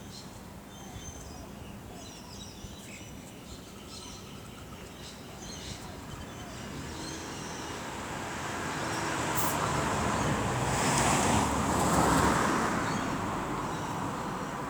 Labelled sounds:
Australian White Ibis (Threskiornis molucca)
- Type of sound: call